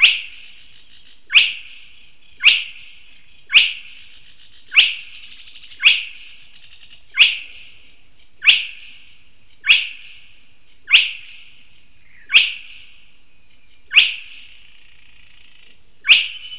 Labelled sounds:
Spotted Crake (Porzana porzana)
- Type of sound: song